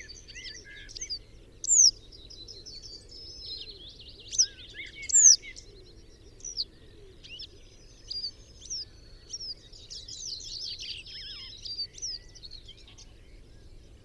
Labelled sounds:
Western Yellow Wagtail (Motacilla flava)